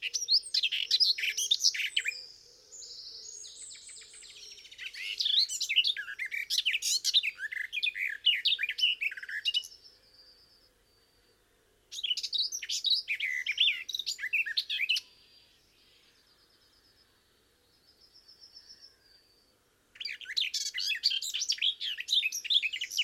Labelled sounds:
Garden Warbler (Sylvia borin)
- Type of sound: song